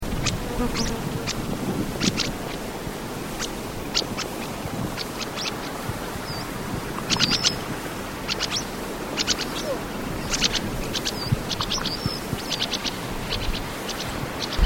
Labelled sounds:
Grey-hooded Parakeet (Psilopsiagon aymara)
- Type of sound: flight call
- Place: Río Alizos, Tariquia, Tarija, Bolivia
- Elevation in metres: 2600
- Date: 1992-10-16 8:00
- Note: Party of four